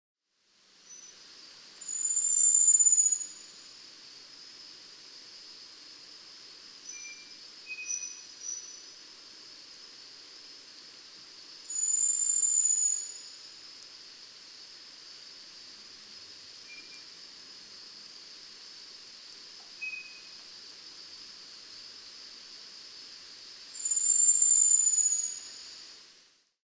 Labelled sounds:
Fruithunter (Chlamydochaera jefferyi)
- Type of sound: call
- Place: Mount Kinabalu lower slopes, Bukit Ular trail, Sabah, Borneo, Malaysia
- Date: 2017-02-05 13:00